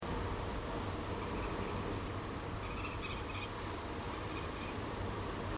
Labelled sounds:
Common Moorhen (Gallinula chloropus)
- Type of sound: call, flight call, nocturnal flight call
- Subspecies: chloropus
- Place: Premià de Mar, Spain
- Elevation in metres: 0
- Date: 2020-03-23 02:00